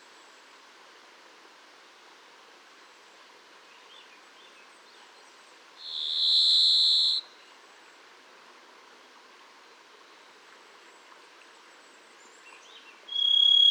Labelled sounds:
Varied Thrush (Ixoreus naevius)
- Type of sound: song